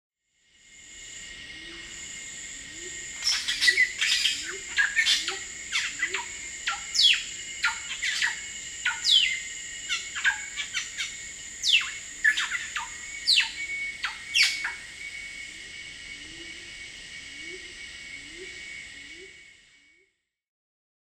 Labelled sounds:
Tooth-billed Bowerbird (Scenopoeetes dentirostris)
- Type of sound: imitation, song, mimicry/imitation
- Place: Tully Falls National Park, Queensland, Australia
- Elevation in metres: 900
- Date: 2020-01-19 09:00